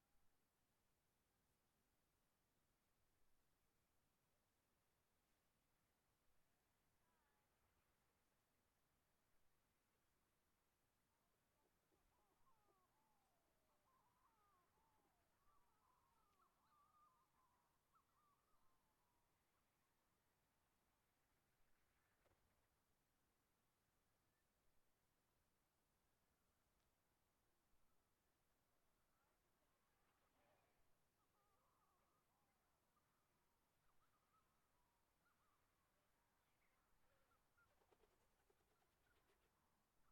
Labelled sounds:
Manx Shearwater (Puffinus puffinus)